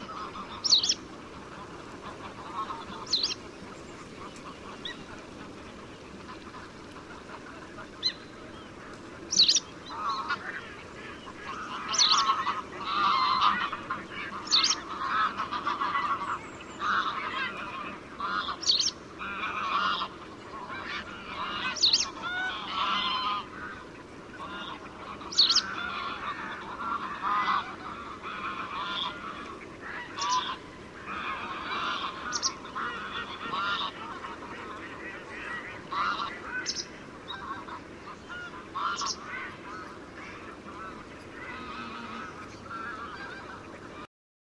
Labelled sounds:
White Wagtail (Motacilla alba)
- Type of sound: call